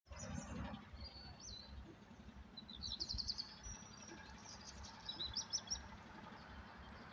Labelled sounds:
Black Redstart (Phoenicurus ochruros)
- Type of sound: song
- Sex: male
- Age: adult
- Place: Arrondissement de Chartres (near Chartres), Eure-et-Loir, Centre-Val de Loire, France
- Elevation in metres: 140
- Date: 2021-04-23 10:18
- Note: Le chant du Rougequeue noir permet de l'identifier facilement. En effet son chant est caractérisé par un son de papier froissé que seul cet oiseau connaît le secret. Les rougequeues noirs sont d'infatigables chanteur et peuvent répéter une phrase, propre à chaque individu, plus de 1000 fois par jour !